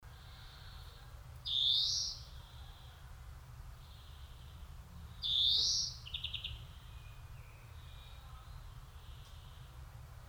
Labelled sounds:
European Greenfinch (Chloris chloris)
- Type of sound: song
- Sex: male
- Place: Córdoba, Córdoba, Andalucía, Spain
- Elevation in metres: 110
- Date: 2018-04-01